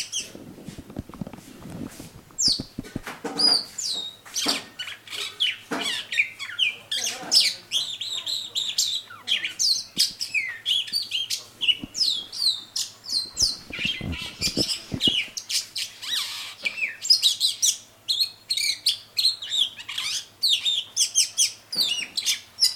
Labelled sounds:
Mocking Cliff Chat (Thamnolaea cinnamomeiventris)
- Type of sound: song